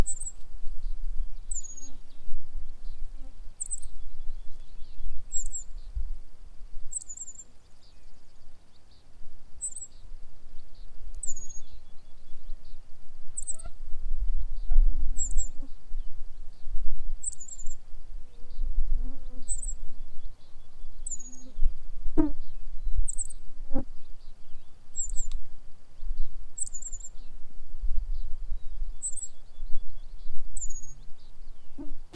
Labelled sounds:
Black-masked Finch (Coryphaspiza melanotis)
- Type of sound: song
- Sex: male
- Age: adult
- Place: Parque Nacional da Chapada dos Veadeiros, Brazil
- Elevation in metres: 1
- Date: 2022-01-18 06:30